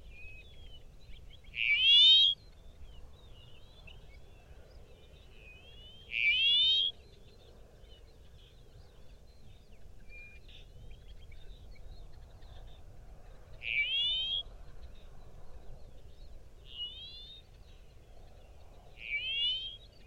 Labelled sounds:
Dupont's Lark (Chersophilus duponti)